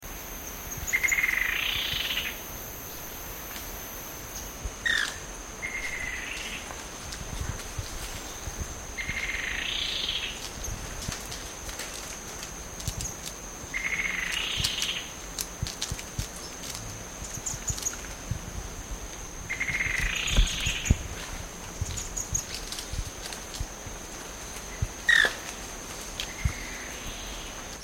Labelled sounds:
Rusty-winged Antwren (Herpsilochmus frater)
- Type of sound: call
- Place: Panama Lago Bayano, Panama
- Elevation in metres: 50
- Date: 2009-01-03 9:00